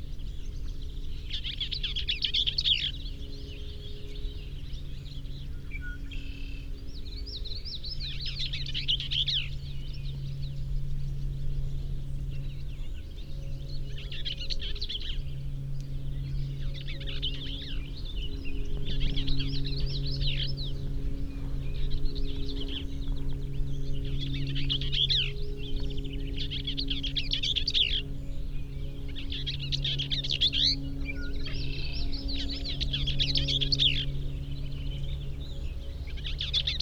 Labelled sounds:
Bell's Vireo (Vireo bellii)
- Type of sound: song